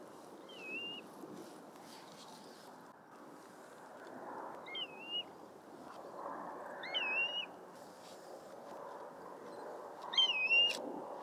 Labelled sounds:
Grey Plover (Pluvialis squatarola)
- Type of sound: flight call
- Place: Kortrijk, West Flanders, Flanders, Belgium
- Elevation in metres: 50
- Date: 2014-11-05 09:40